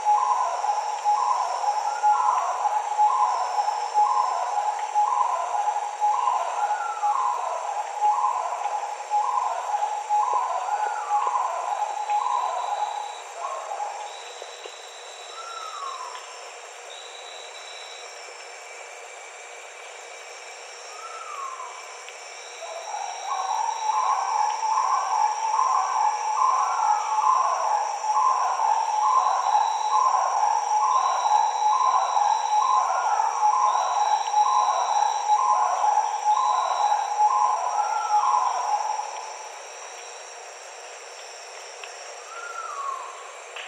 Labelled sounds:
Marbled Wood Quail (Odontophorus gujanensis)
- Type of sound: Song